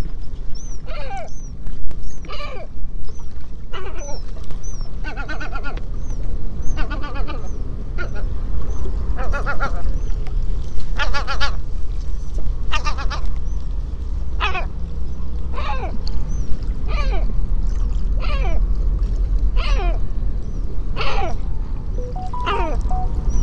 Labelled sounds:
Great Black-backed Gull (Larus marinus)
- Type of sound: flight call